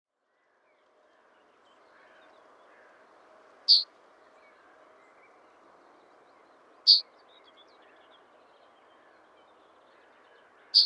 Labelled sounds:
Yellowhammer (Emberiza citrinella)
- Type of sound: call
- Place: Almnäs, Hjo, Västergötland, Sweden
- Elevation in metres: 100
- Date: 2016-05-25 17:42